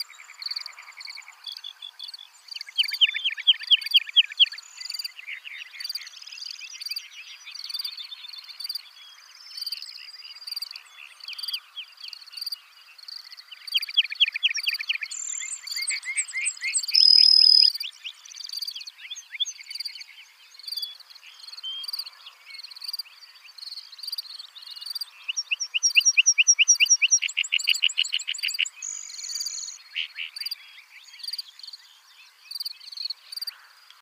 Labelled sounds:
Lark Bunting (Calamospiza melanocorys)